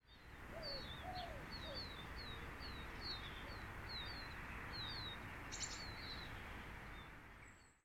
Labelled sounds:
Eurasian Siskin (Spinus spinus)
- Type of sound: flight call
- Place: Arrondissement d'Orléans (near Chécy), Loiret, Centre-Val de Loire, France
- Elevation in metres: 110
- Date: 2023-12-16 08:30